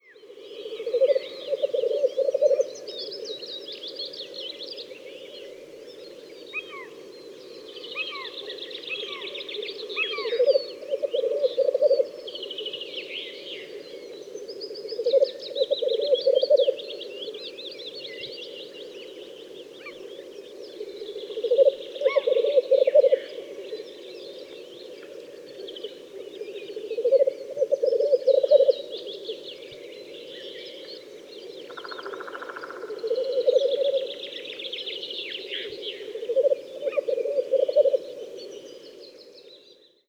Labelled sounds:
Black Grouse (Lyrurus tetrix)
- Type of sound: song
- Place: Stensjön, Bjuråker, Hälsingland, Sweden
- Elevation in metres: 340
- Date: 2020-05-22 04:37
- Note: Recorded: General observations: Marshes and old forest near a lake. Black Grouses singing in the distance, approximately 100 metres away. Other distinguishable species: Sound classification and rendering: NatureGuides, 2020, Birds of Western Palearctic, AppStore, Svensson, Mullarney and Zetterström, 2009, Collins Bird Guide, Second Edition, HarperCollinsPublishers Recording equipment: Dodotronic Hi-sound Stereo AOL Parabolic Microphone, Olympus LS-P4 Recorder